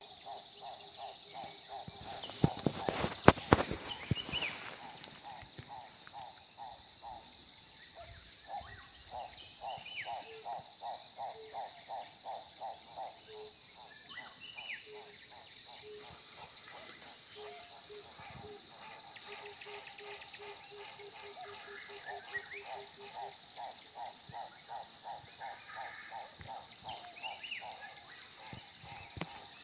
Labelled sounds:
Fischer's Turaco (Tauraco fischeri)
- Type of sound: call
- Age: adult
- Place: Amani nature reserve, East Usambara, Tanga, Tanzania
- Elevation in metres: 900
- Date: 2022-11-15 8:45